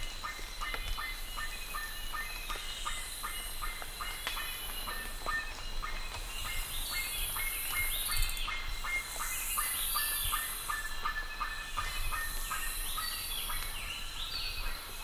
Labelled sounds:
Cauca Guan (Penelope perspicax)